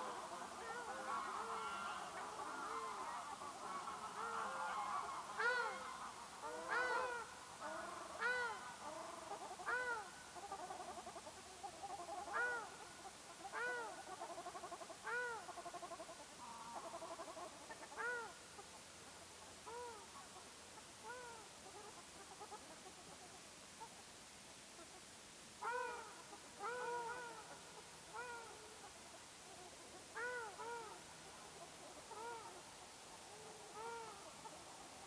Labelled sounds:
Ruddy Shelduck (Tadorna ferruginea)
- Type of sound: call